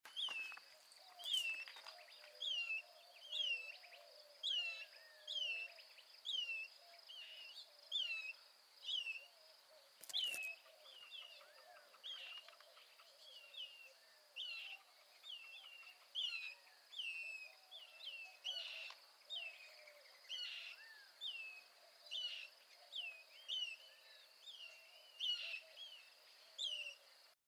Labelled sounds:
Say's Phoebe (Sayornis saya)
- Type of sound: begging call
- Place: Portal, Arizona, United States
- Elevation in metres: 1400
- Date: 2012-06-24 06:09
- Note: fledged, begging juvenile; 2nd recording of this family group